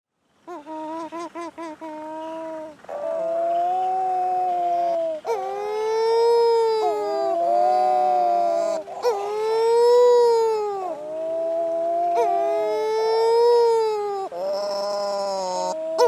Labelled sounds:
Wedge-tailed Shearwater (Ardenna pacifica)
- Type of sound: call
- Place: Wilson Island, Queensland, Australia
- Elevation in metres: 2
- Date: 2007-10-29 21:50
- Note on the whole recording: pair at nest site shortly after arrival after dark. mics in burrow entrance